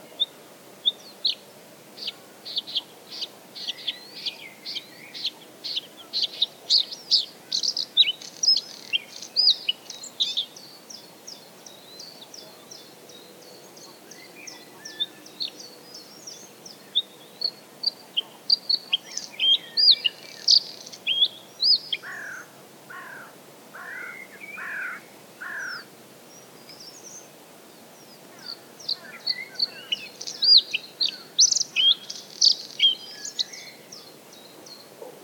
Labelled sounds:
Bluethroat (Luscinia svecica)
- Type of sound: song
- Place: Kalmthout, Antwerpen, Vlaanderen, Belgium
- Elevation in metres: 20
- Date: 2020-03-24 00:00